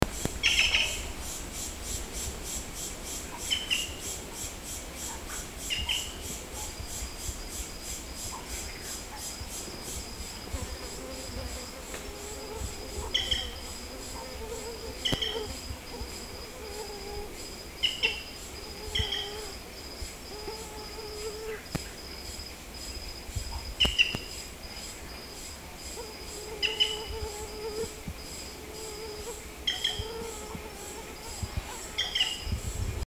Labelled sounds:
White-naped Jay (Cyanocorax cyanopogon)
- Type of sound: call, song
- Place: Januária, Minas Gerais, Brazil
- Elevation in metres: 650
- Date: 2022-03-01 06:30